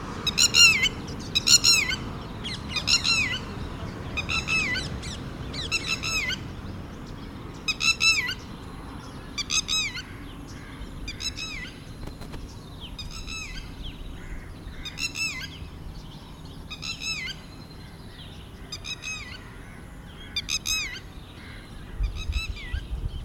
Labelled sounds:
Red-wattled Lapwing (Vanellus indicus)
- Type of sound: alarm call